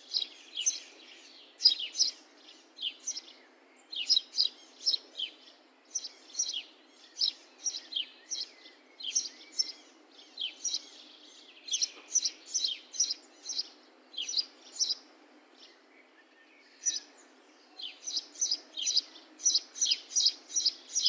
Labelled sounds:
House Sparrow (Passer domesticus)